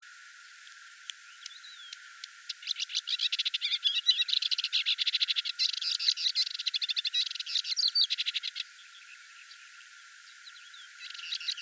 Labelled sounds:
Sykes's Warbler (Iduna rama)
- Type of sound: call, song
- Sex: male
- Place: Kazminwody, Saryagash District, South Kazakhstan, Kazakhstan
- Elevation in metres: 360
- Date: 2014-05-13 06:30